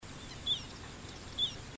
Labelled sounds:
Little Ringed Plover (Charadrius dubius)
- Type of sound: call
- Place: saldi pond, India
- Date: 2012-01-14